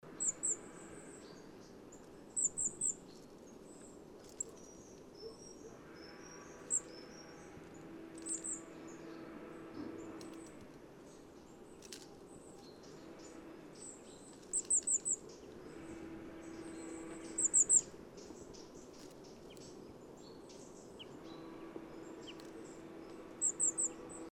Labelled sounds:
Common Firecrest (Regulus ignicapilla)
- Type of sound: call
- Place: Riera de Pierola, L'Anoia, Catalunya, Spain
- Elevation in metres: 320
- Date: 2017-11-08 12:30